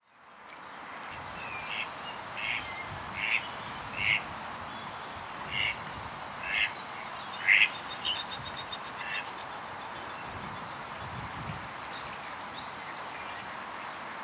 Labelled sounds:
Mallard (Anas platyrhynchos)
- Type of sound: call
- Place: Wyken Slough Park, Coventry, West Midlands, England, United Kingdom
- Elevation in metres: 90
- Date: 2018-04-22 15:54